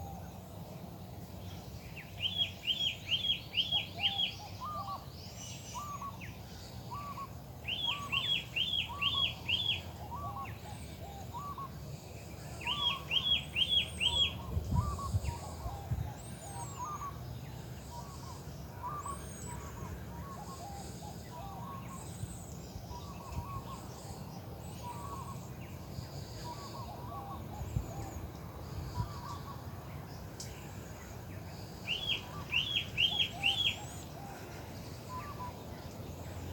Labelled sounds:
Broad-billed Flycatcher (Myiagra ruficollis)
- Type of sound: song